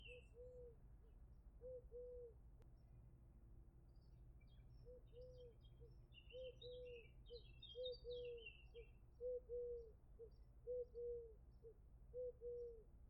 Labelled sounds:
Eurasian Collared Dove (Streptopelia decaocto)
- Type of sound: song
- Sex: male
- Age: adult
- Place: COMINES-WARNETON, Comines, Jardin, HAINAUT, WALLONIE., Belgium
- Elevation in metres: 20
- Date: 2020-04-24 10:00
- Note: J'ai ôté au maximum le chant de la Fauvette à tête noire en utilisant le FILTRE PASSE-BAS d'AUDACITY